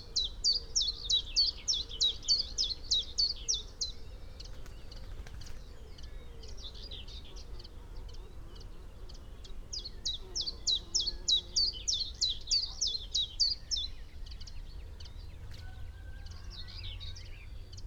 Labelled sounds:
Common Chiffchaff (Phylloscopus collybita)